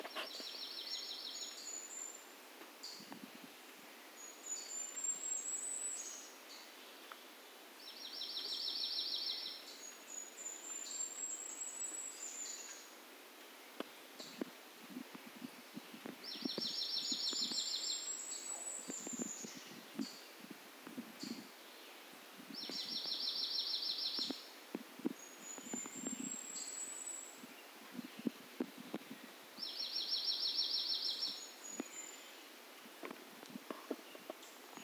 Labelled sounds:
Golden-crowned Kinglet (Regulus satrapa)
- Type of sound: call
- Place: Unicoi, Unicoi County, Tennessee, United States
- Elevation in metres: 1400
- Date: 2016-07-02 07:00
- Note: High-frequency, increasing-pitch buzz/slur, throughout